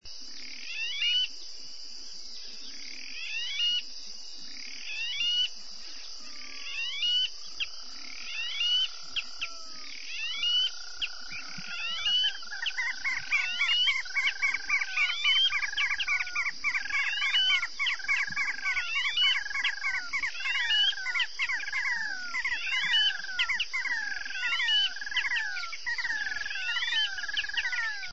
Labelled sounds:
Ash-throated Crake (Mustelirallus albicollis)
- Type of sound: song
- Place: Sumidouro road, Brazil
- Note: at end, first Blackish Rail